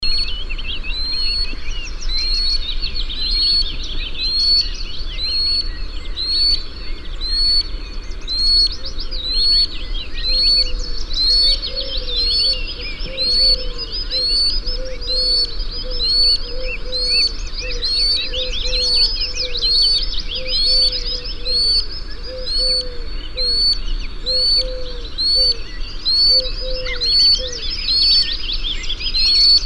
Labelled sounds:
Common Sandpiper (Actitis hypoleucos)
- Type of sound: call, song
- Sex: female, male
- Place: Dervaig, Argyll and Bute, Scotland, United Kingdom
- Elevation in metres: 0
- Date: 2009-04-26 07:17
- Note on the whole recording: Common sandpiper soundscape ... parabolic ... pair calling